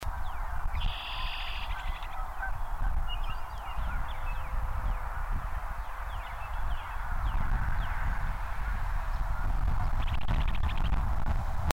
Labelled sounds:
Upland Sandpiper (Bartramia longicauda)
- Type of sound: call
- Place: Skippack (near Schwenksville), Montgomery, Pennsylvania, United States
- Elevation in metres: 80
- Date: 2015-04-22 18:00